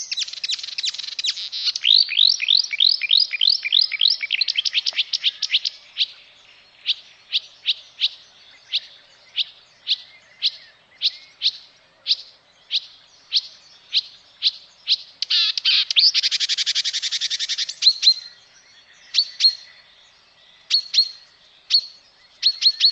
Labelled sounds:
Marsh Warbler (Acrocephalus palustris)
- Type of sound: song